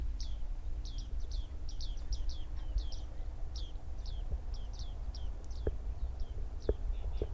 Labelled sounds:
Bearded Reedling (Panurus biarmicus)
- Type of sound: call
- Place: Tacumshin Lake (East End), County Wexford, Ireland
- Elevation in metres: 0
- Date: 2018-09-29 11:00